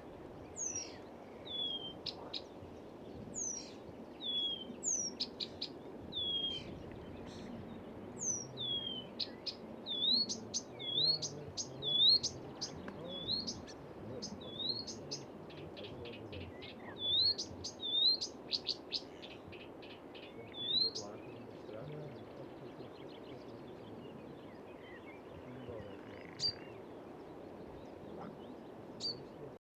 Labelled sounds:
Blyth's Reed Warbler (Acrocephalus dumetorum)
- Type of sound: song